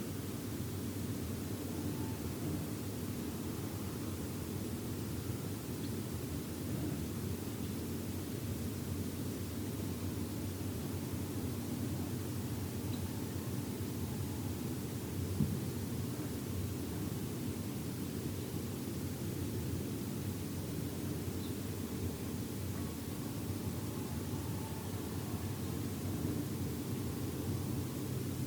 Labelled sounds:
Ortolan Bunting (Emberiza hortulana)